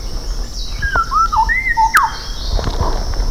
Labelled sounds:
Black-bellied Wren (Pheugopedius fasciatoventris)
- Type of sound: song
- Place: Carara NP, Puntarenas Prov., Costa Rica
- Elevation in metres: 260
- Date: 1996-03-04